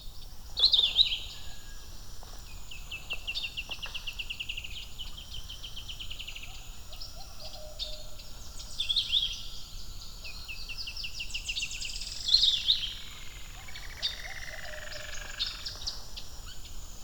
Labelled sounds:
Buff-cheeked Greenlet (Pachysylvia muscicapina)
- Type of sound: song
- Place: Iracema falls, Presidente Figueiredo, Amazonas, Brazil
- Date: 2006-07-17 08:30
- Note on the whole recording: ID certainty 100%. (Archiv. tape 391 side A track 36 seq. A)